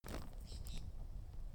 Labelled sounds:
Yellow-billed Shrike (Corvinella corvina)
- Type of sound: flight call
- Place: Sakumono, Tema Metropolitan, Greater Accra Region, Ghana
- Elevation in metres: 0
- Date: 2022-03-25 17:00